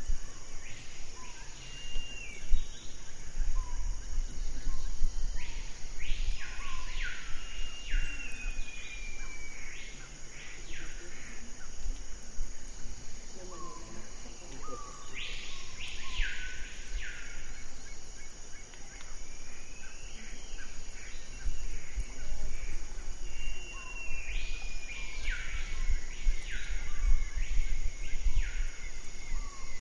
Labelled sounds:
Great Jacamar (Jacamerops aureus)
- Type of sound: song